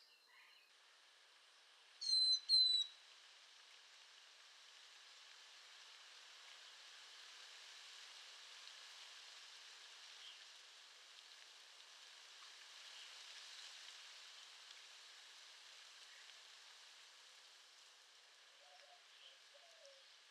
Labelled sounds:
Northern Beardless Tyrannulet (Camptostoma imberbe)